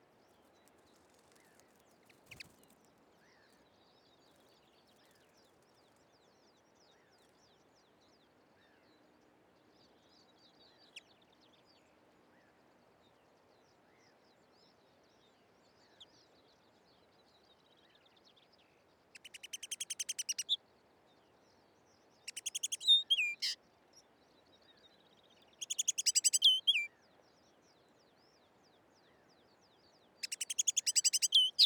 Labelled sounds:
Common Linnet (Linaria cannabina)
- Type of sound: song